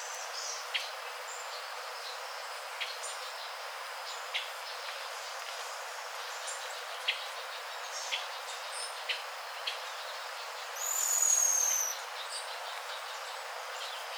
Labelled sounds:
White-whiskered Puffbird (Malacoptila panamensis)